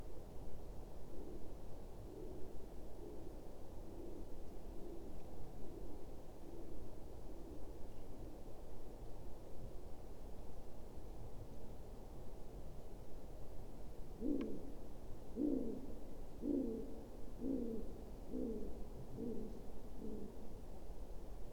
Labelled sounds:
Great Grey Owl (Strix nebulosa)
- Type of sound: song
- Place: Uppland, Sweden
- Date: 2024-03-18 22:52
- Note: SNR 30dB(ISO/ITU)